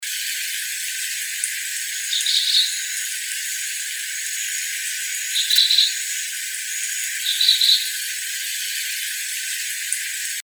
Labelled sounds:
Rufous-bellied Euphonia (Euphonia rufiventris)
- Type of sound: call, subsong
- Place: Vereda Sonora, Piamonte - Cauca, Colombia
- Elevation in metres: 440
- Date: 2020-07-19 09:00
- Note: bosque de galeria